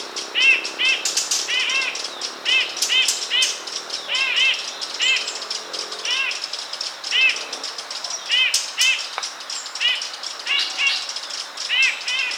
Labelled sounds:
Grey-eyed Bulbul (Iole propinqua)
- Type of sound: alarm call